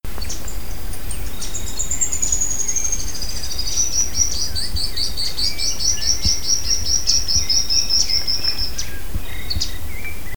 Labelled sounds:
Pallid Spinetail (Cranioleuca pallida)
- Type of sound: song
- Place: Serra da Bocaina, São José do Barreiro, São Paulo, Brazil
- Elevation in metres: 1300
- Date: 2021-09-24 17:41